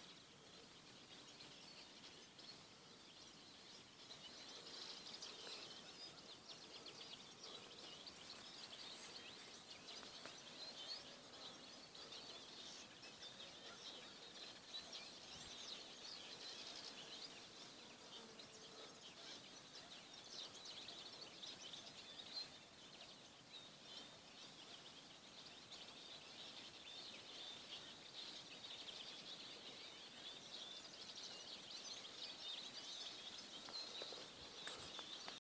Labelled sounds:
Eurasian Siskin (Spinus spinus)